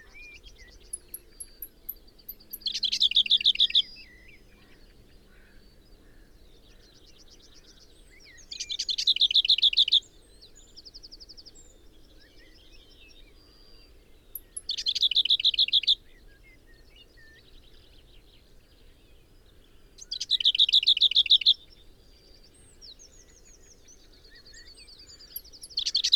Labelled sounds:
Lesser Whitethroat (Curruca curruca)
- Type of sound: song